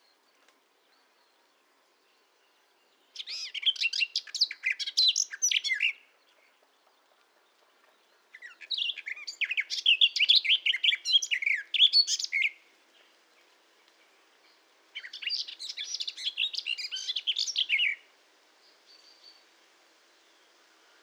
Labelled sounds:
Garden Warbler (Sylvia borin)
- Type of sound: song